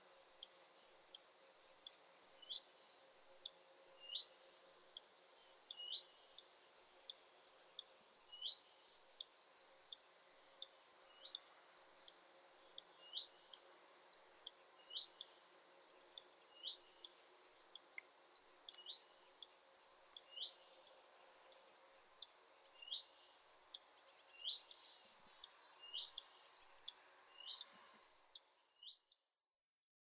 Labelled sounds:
Common Sandpiper (Actitis hypoleucos)
- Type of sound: call